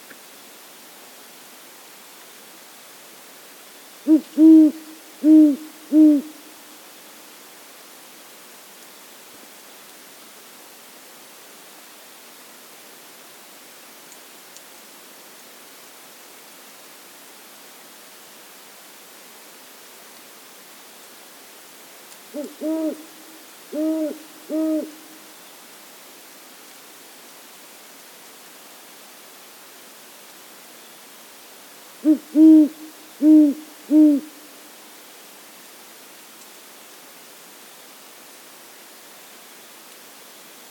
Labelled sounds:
Great Horned Owl (Bubo virginianus)
- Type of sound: song